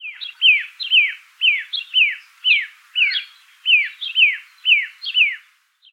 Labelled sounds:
Black-backed Puffback (Dryoscopus cubla)
- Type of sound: call
- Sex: male
- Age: adult
- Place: City of Matlosana, Southern DC, North West, South Africa
- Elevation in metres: 1400
- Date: 2020-01-16 08:30
- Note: Calling from tree covered koppie